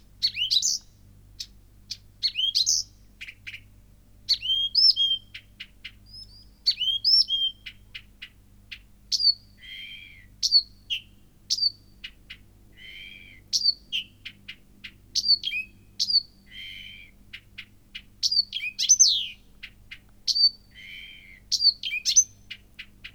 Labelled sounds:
Blyth's Reed Warbler (Acrocephalus dumetorum)